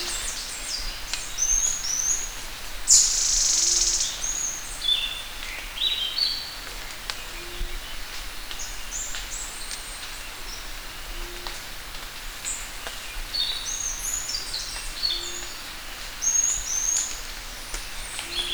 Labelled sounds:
White-tailed Tyrannulet (Mecocerculus poecilocercus)
- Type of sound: song
- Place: Napo: 'Cabañas San Isidro', 1-2 km SW Cosanga, Ecuador
- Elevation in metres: 2100
- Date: 2024-03-09 07:25